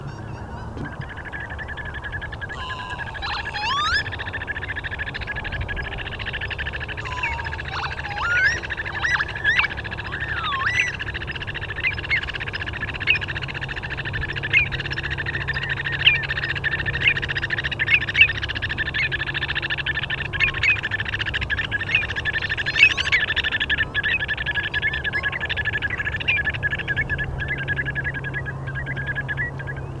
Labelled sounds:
Common Redshank (Tringa totanus)
- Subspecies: totanus
- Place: Montfoort, Montfoort, Utrecht, Netherlands
- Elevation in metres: 0
- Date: 2021-04-08 20:30